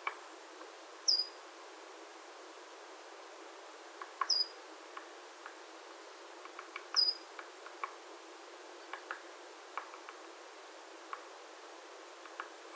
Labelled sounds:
Marsh Tit (Poecile palustris)
- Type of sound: call
- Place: Bobingen / Schwettinger -in Bayern, Germany
- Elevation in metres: 516
- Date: 2018-09-06